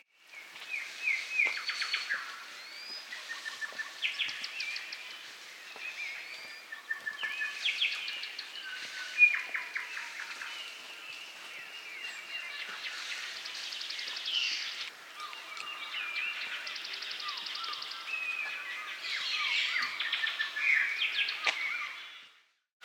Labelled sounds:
Sandstone Shrikethrush (Colluricincla woodwardi)
- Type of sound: song
- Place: Kakadu National Park (near Kakadu), Northern Territory, Australia
- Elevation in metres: 80
- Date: 2012-10-23 08:00